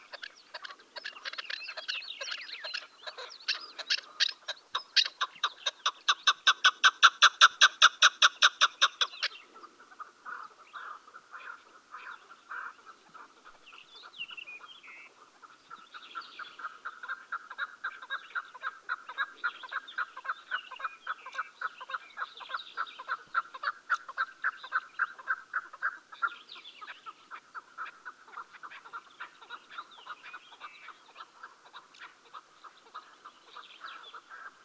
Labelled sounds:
Chukar Partridge (Alectoris chukar)
- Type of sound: advertising call
- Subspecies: falki
- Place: Tadzhyzaray, Kazakhstan
- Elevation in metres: 815
- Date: 2011-04-18 06:30